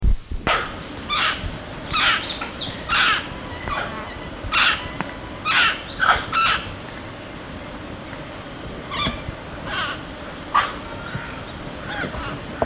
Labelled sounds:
Blue-naped Parrot (Tanygnathus lucionensis)
- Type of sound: call
- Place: Sibutu, Tawi-Tawi, Sulu Archipelago, Philippines
- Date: 1996-01-01
- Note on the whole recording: Two birds calling from top of coconut tree